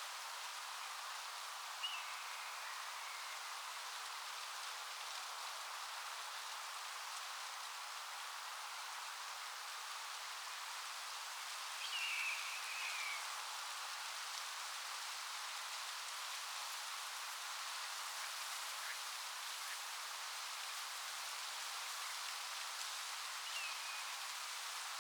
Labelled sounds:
Red-tailed Hawk (Buteo jamaicensis)
- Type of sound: flight call